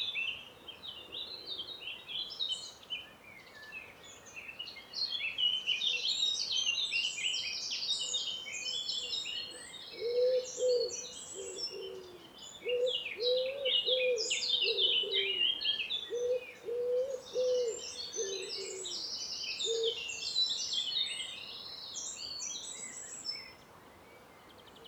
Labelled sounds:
Common Wood Pigeon (Columba palumbus)
- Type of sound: song